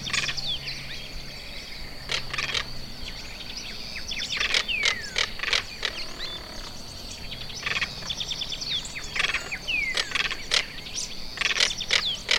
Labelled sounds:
Crested Caracara (Caracara plancus)
- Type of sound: call